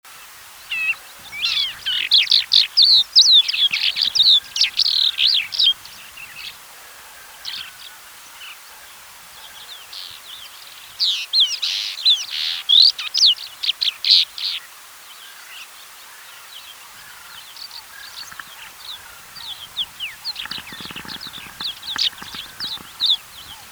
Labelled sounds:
Somali Short-toed Lark (Alaudala somalica)
- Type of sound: song
- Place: Liben plains, Oromia, Ethiopia
- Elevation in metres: 1600
- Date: 2015-12-18